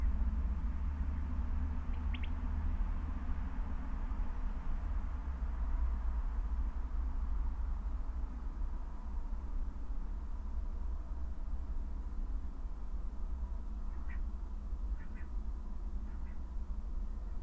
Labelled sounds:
Common Quail (Coturnix coturnix)
- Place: Great Britain, North Yorkshire, England, United Kingdom
- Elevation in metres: 30
- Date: 2021-06-11 01:00